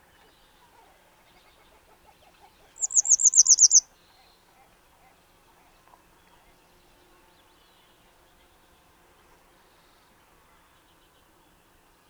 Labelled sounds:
Eastern Yellow Wagtail (Motacilla tschutschensis)